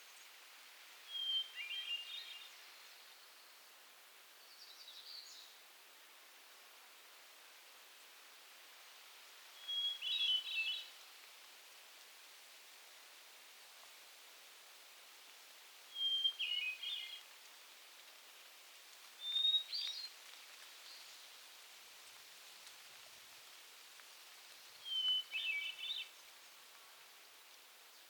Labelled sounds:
Hermit Thrush (Catharus guttatus)
- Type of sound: song